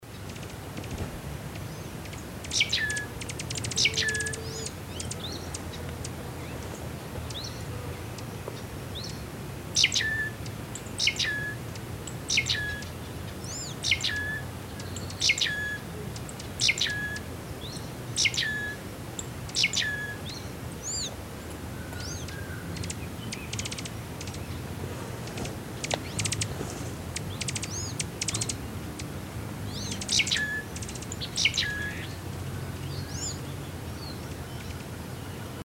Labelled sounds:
Black-and-white Tanager (Conothraupis speculigera)
- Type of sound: song
- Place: Azuay: upper Yunguilla Valley, Ecuador
- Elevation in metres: 1650
- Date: 2005-03-12 13:00